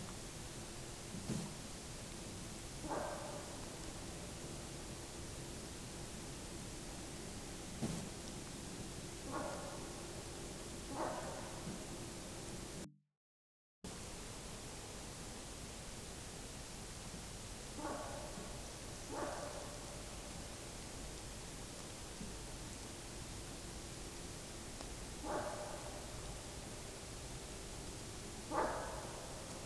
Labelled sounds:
Ural Owl (Strix uralensis)
- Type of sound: alarm call